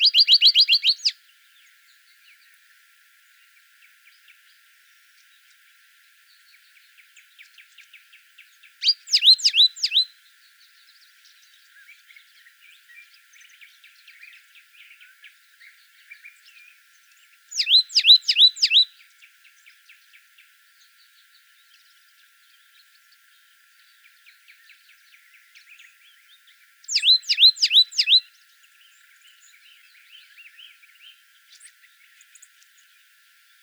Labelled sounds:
Canyon Towhee (Melozone fusca)
- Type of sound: song